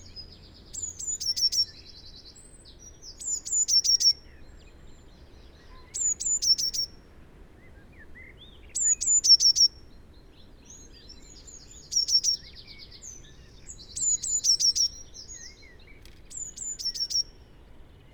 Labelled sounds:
Eurasian Blue Tit (Cyanistes caeruleus)
- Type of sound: song